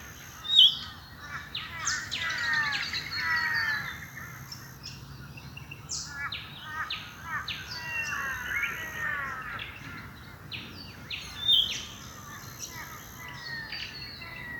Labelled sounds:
Rufous Whistler (Pachycephala rufiventris)
- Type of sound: call
- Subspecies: rufiventris
- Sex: female
- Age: adult
- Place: Aspley, Brisbane City, Queensland, Australia
- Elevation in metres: 30
- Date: 2020-05-31 07:51
- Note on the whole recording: Whistler vocalises at 0:00, 0:11, 0:19, 0:28, 0:33, 0:39, and 0:45; pardalote sings at 0:05, magpie at 0:25, and finch at 0:42; Eastern Yellow Robin song begins 0:02, 0:06, 0:10, 0:15, etc